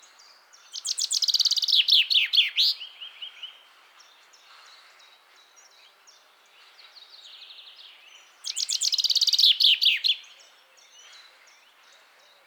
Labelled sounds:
Common Chaffinch (Fringilla coelebs)
- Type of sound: song
- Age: adult
- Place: Kudowa-Zdrój, Powiat kłodzki, Dolnośląskie, Poland
- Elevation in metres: 380
- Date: 2020-03-24 7:45